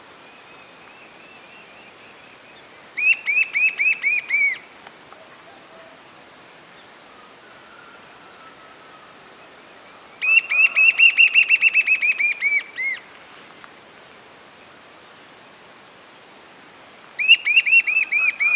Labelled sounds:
Narrow-billed Woodcreeper (Lepidocolaptes angustirostris)
- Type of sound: song
- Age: adult
- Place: Santa Rita do Novo Destino, Goiás, Chácara Jayrson, Brazil
- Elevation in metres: 500
- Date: 2021-09-01 5:50
- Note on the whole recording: Pequeno fragmento de um canto que durou mais de 20 minutos no amanhecer